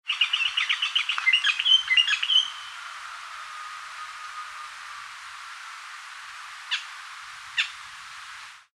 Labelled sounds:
Colombian Mountain Grackle (Macroagelaius subalaris)